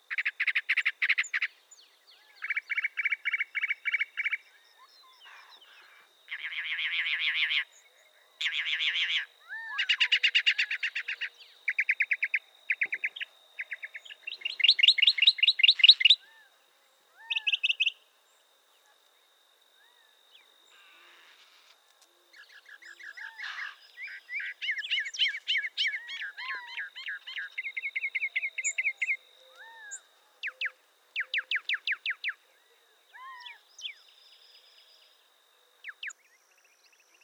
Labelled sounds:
Northern Mockingbird (Mimus polyglottos)
- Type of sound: song